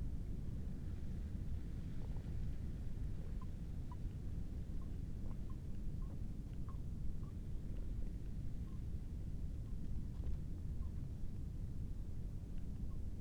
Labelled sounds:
Common Frog (Rana temporaria)
- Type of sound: advertisement call